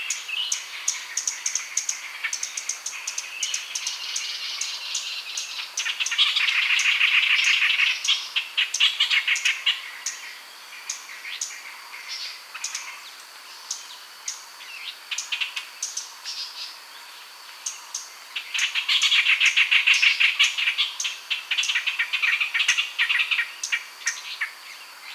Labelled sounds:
Ochraceous Bulbul (Alophoixus ochraceus)
- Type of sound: song